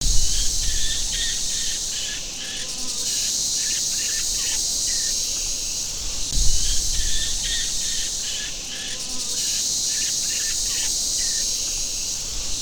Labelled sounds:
Taita Falcon (Falco fasciinucha)
- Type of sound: call
- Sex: female
- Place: Mbatamila, Mecula, Niassa, Mozambique
- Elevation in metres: 600
- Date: 2016-12-09 07:50
- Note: Two birds flying along a cliff face and landing on small ledges. There was a lot of this calling going on between two birds but too much background sound from cicadas to get a good recording